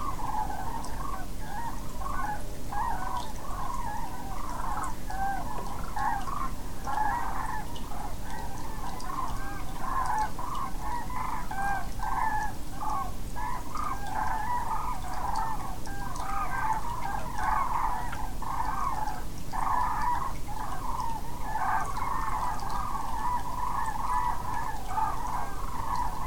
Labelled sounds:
Common Crane (Grus grus)